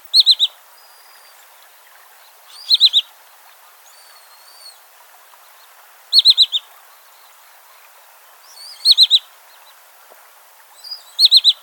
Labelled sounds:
Wood Sandpiper (Tringa glareola)
- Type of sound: call